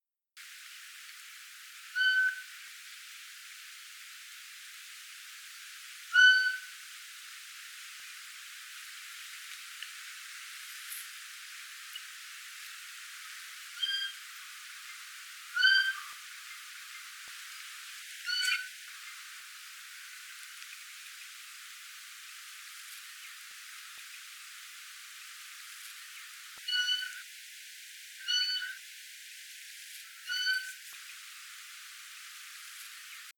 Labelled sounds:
Eurasian Jay (Garrulus glandarius)
- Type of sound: call
- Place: Saint-Nizier-le-Désert, Ain, Auvergne-Rhône-Alpes, France
- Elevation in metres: 280
- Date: 2019-06-09 14:30
- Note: Powerful but distant calls from a forest of tall oaks. Looks like calls of Otus scops but at higher frequency and without constant rhythms ... and at 14.30 in full sun. Thank you for your suggestions. Bernard